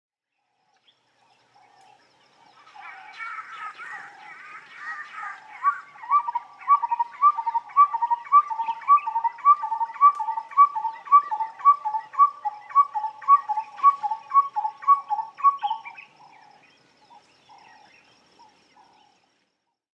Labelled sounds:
Black-collared Barbet (Lybius torquatus)
- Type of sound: duet, song
- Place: Kafue National Park, Zambia
- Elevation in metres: 1100
- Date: 2023-08-26 08:00